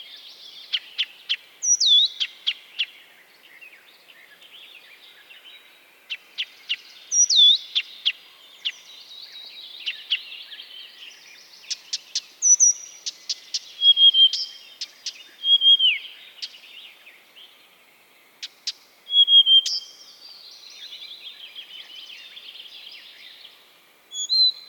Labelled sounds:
Blyth's Reed Warbler (Acrocephalus dumetorum)
- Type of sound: song